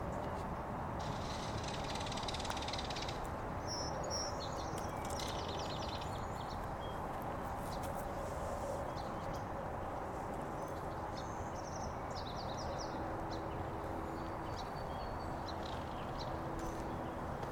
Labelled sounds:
Belted Kingfisher (Megaceryle alcyon)
- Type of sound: flight call
- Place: Escondido, San Diego County, California, United States
- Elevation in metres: 120
- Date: 2016-02-18 14:00